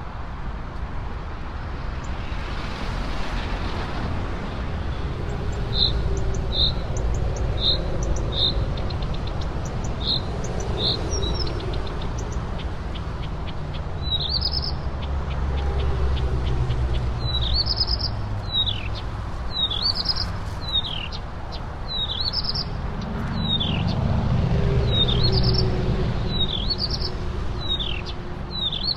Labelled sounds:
Blyth's Reed Warbler (Acrocephalus dumetorum)
- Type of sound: song